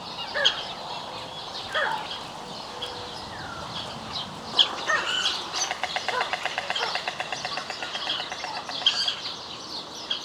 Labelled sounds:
Pin-tailed Sandgrouse (Pterocles alchata)
- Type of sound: call
- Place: doñana visitable, sevilla, andalucía, Spain
- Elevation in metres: 0
- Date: 2018-05-27 06:30